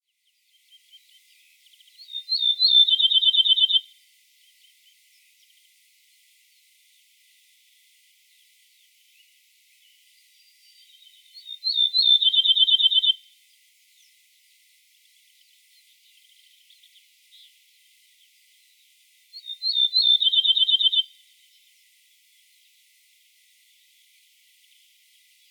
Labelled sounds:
Ortolan Bunting (Emberiza hortulana)
- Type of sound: song
- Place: Lüchow-Dannenberg (near Gartow), Lower Saxony, Germany
- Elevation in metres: 20
- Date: 2013-06-19 18:23
- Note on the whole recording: In an oak alley between farmland. Two different motives